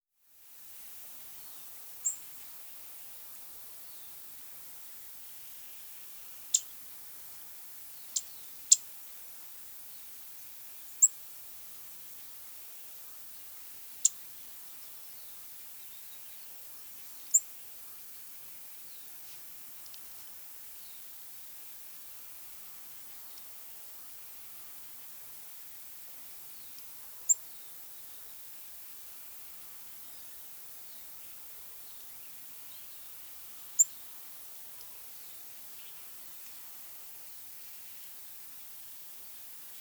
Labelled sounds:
Townsend's Warbler (Setophaga townsendi)
- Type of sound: call, flight call
- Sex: male
- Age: adult
- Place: Madera Canyon, Santa Cruz Co., Arizona, United States
- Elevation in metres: 1500
- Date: 2022-05-04 08:35
- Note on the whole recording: foraging male, it flew away at end of recording